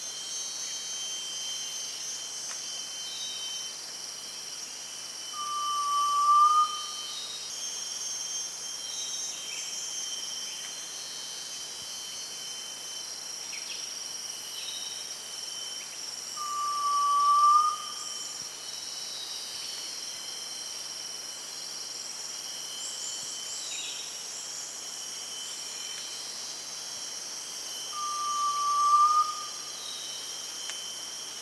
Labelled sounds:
Garnet Pitta (Erythropitta granatina)
- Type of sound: song